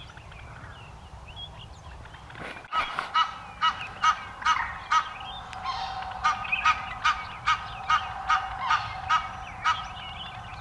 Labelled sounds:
Egyptian Goose (Alopochen aegyptiaca)
- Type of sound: call